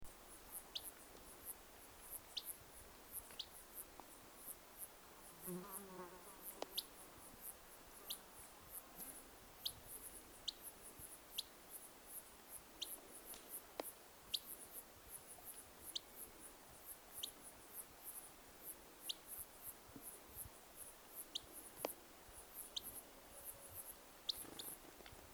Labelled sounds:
American Grey Flycatcher (Empidonax wrightii)
- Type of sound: call
- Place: Reserva Monte Mojino, Sonora, Mexico
- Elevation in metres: 320
- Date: 2013-12-16 16:30
- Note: Calling from tropical deciduous forest